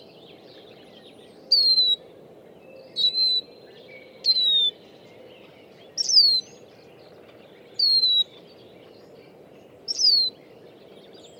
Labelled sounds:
Lesser Goldfinch (Spinus psaltria)
- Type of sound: song